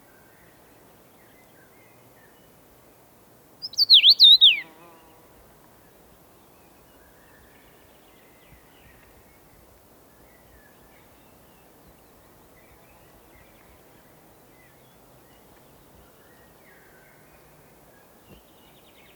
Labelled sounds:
Common Rosefinch (Carpodacus erythrinus)
- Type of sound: song